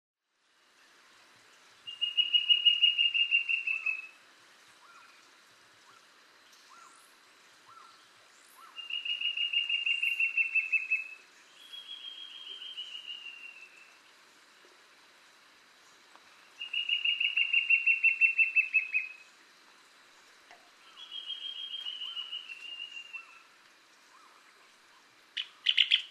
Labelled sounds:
Western Fire-eye (Pyriglena maura)
- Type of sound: call, song
- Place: Old Florencia road, Caquetá, Colombia
- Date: 2021-11-17 16:30